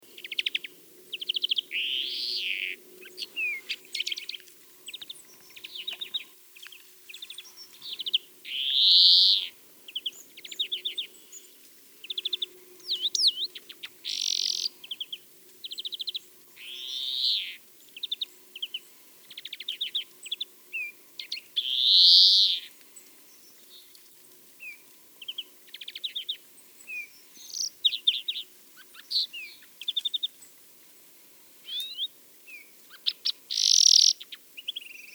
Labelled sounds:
European Greenfinch (Chloris chloris)
- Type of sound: song
- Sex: male
- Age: adult
- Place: Stange, Hedmark, Norway
- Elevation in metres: 150
- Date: 2022-02-15 13:51